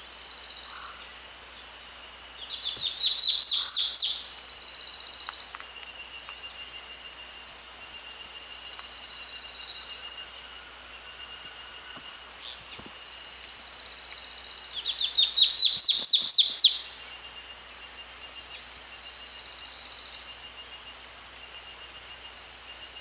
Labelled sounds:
Black-throated Antbird (Myrmophylax atrothorax)